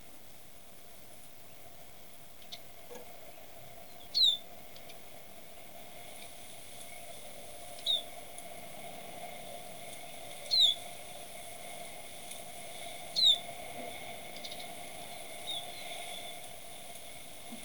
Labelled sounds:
Eurasian Siskin (Spinus spinus)
- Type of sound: call
- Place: Inishbofin, Galway, Ireland
- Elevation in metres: 10
- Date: 2023-10-10 19:00